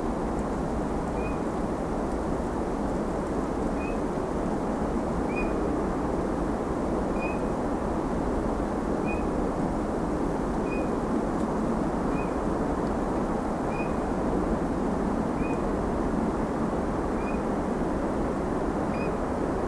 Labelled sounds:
Eurasian Bullfinch (Pyrrhula pyrrhula)